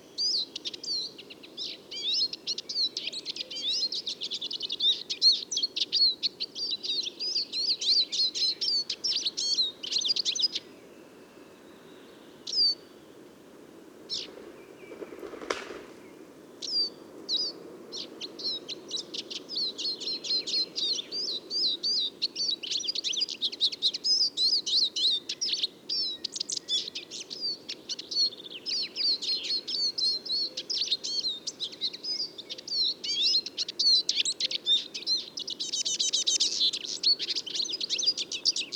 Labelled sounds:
Eurasian Siskin (Spinus spinus)
- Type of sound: song